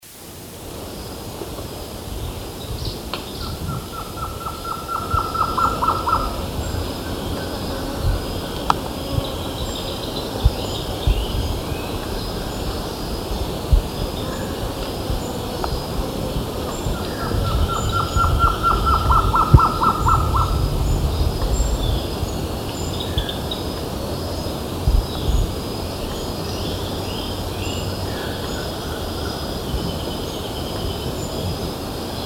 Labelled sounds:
Blue-crowned Trogon (Trogon curucui)
- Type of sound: song
- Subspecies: peruvianus
- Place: Morona-Santiago: w-slope Cord. de Cutucú, Ecuador
- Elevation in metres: 1455
- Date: 2002-08-17 08:00